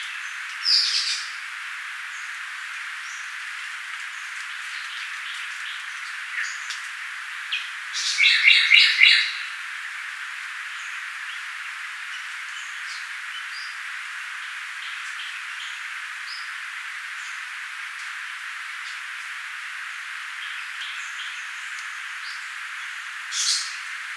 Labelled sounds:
Common Square-tailed Drongo (Dicrurus ludwigii)
- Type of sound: call
- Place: Funo camp, Chita Forest, southern Udzungwa Scarp, Tanzania
- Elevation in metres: 896
- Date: 2019-07-06 16:10